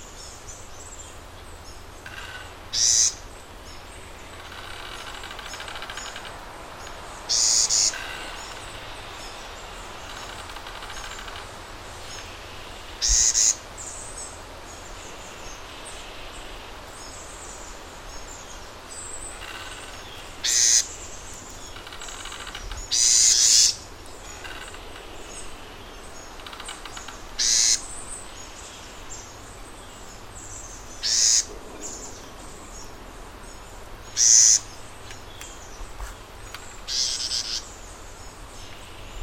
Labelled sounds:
Bewick's Wren (Thryomanes bewickii)
- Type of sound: call